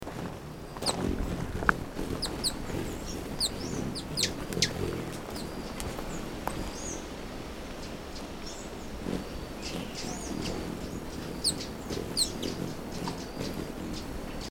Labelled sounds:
Stripe-breasted Starthroat (Heliomaster squamosus)
- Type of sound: call, flight call
- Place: Boa Nova, Boa Nova, Bahia, Brazil
- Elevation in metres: 800
- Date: 2022-09-19 06:00